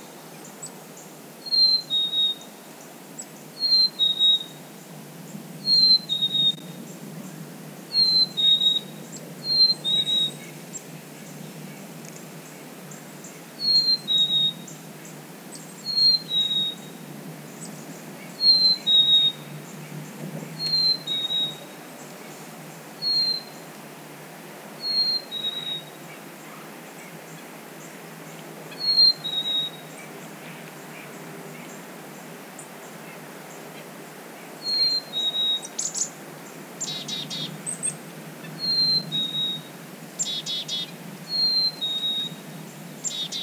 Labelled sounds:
Black-capped Chickadee (Poecile atricapillus)
- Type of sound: song